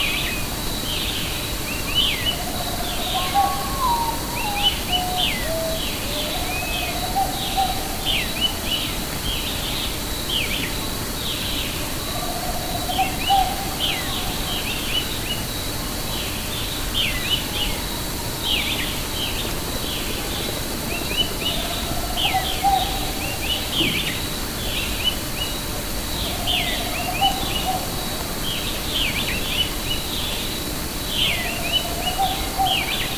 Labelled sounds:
Tropical Screech Owl (Megascops choliba)
- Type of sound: song